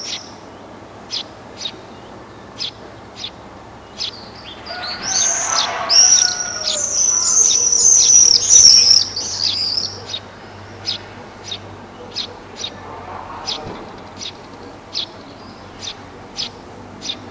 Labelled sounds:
Common Swift (Apus apus)
- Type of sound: flight call